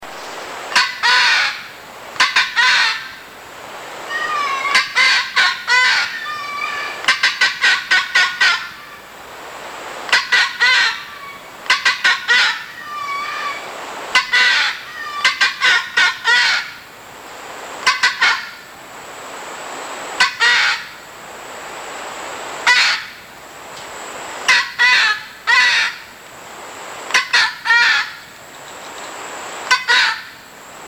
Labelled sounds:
Red-throated Caracara (Ibycter americanus)
- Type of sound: song
- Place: Amazonia Lodge, Alto Madre de Dios, Peru
- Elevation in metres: 500
- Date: 2004-08-25